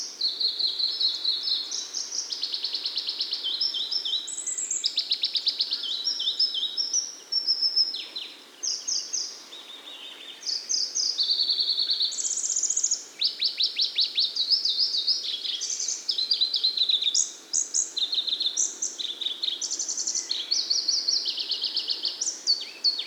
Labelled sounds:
Pallas's Leaf Warbler (Phylloscopus proregulus)
- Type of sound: imitation, song, imitative song
- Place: Road to Teplie Ozera, Irkutsk Oblast, Russian Federation
- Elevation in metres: 480
- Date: 2019-06-20 05:00